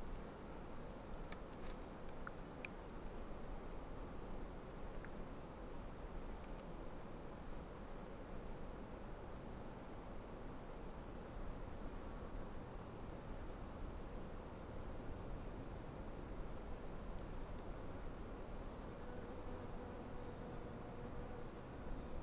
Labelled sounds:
Pygmy Cupwing (Pnoepyga pusilla)
- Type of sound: song